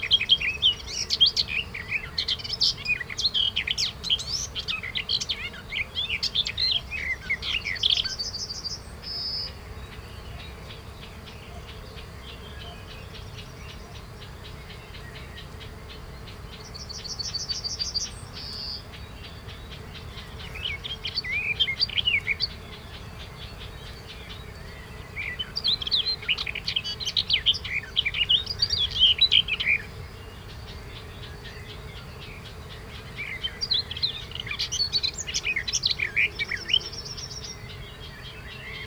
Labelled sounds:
Garden Warbler (Sylvia borin)